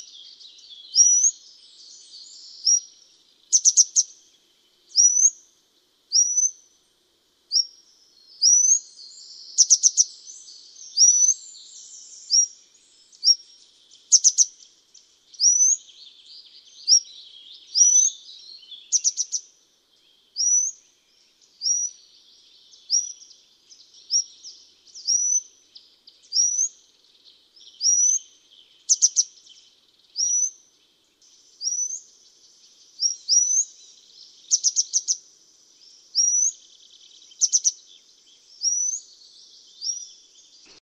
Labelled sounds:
Grey Wagtail (Motacilla cinerea)
- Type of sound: alarm call